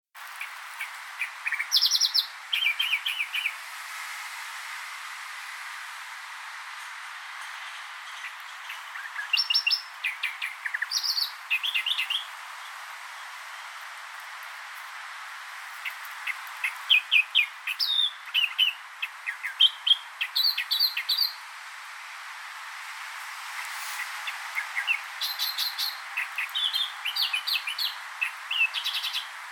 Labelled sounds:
Australian Reed Warbler (Acrocephalus australis)
- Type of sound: call
- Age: adult
- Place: Lake Monger, Town of Cambridge, Western Australia, Australia
- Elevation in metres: 10
- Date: 2023-08-18 15:00
- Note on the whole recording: Vehicle sounds from the Mitchell Freeway in the background